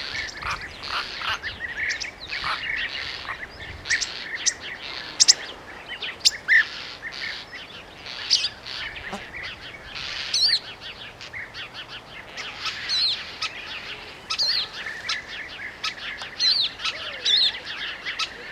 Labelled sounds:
European Roller (Coracias garrulus)